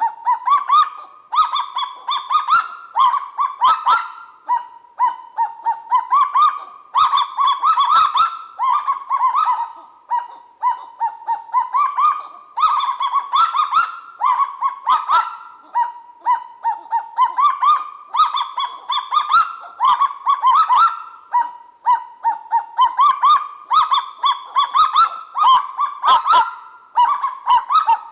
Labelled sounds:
Kagu (Rhynochetos jubatus)
- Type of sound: song